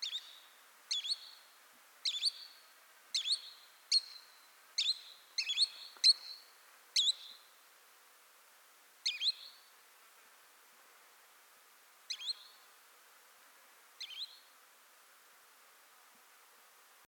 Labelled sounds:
Green Sandpiper (Tringa ochropus)
- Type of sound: flight call